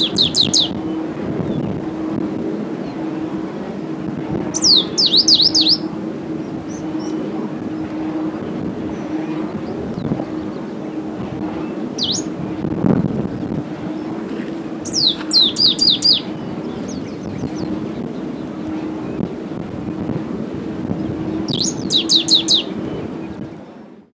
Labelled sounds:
Yellow-breasted Brushfinch (Atlapetes latinuchus)
- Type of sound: song